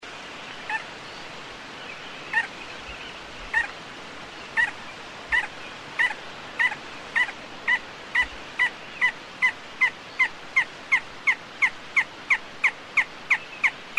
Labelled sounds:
Rufous-vented Tapaculo (Scytalopus femoralis)
- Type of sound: song
- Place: Peru Gocta, near Chachapoyas, Amazonas, Peru
- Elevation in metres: 1650
- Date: 2006-05-29 06:30